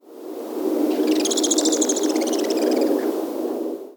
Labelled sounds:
Buff-winged Cinclodes (Cinclodes fuscus)
- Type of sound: call, drumming
- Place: Tranque La Cadellada, Batuco, Región Metropolitana, Chile
- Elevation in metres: 500
- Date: 2019-06-23 11:30